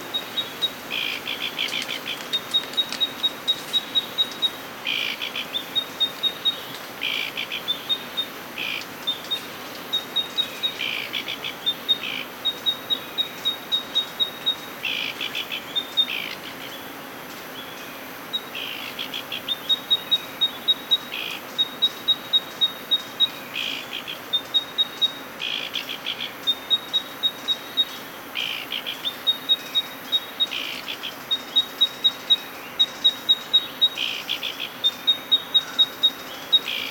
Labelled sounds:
Sharpe's Akalat (Sheppardia sharpei)
- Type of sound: alarm call